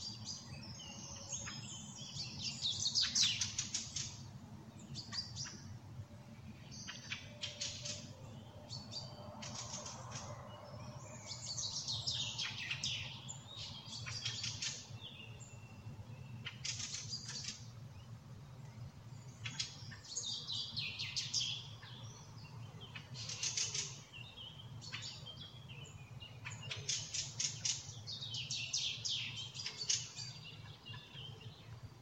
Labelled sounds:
Common Chaffinch (Fringilla coelebs)
- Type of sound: song